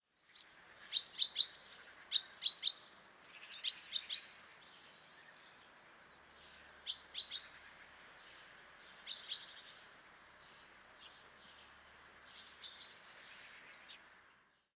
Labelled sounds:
Great Tit (Parus major)
- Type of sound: call
- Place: Umeå stad, Västerbottens län, Sweden
- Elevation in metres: 10
- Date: 2020-02-22 08:00